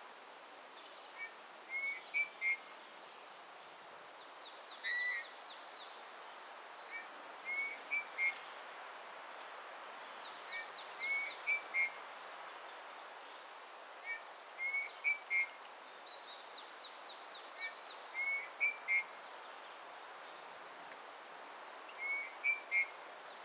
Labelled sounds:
Eurasian Bullfinch (Pyrrhula pyrrhula)